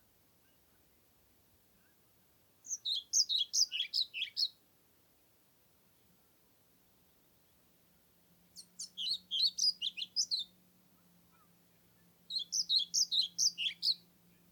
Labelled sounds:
European Pied Flycatcher (Ficedula hypoleuca)
- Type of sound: song